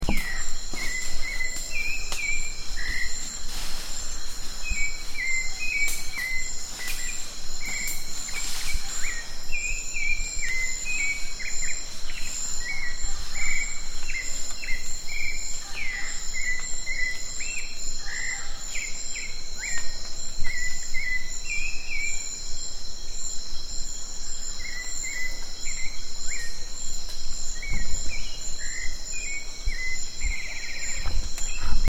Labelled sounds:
Cocoa Thrush (Turdus fumigatus)
- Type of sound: call
- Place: Paragominas, PA, Brazil, Bacia 245
- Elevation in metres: 245
- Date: 2010-10-30 07:25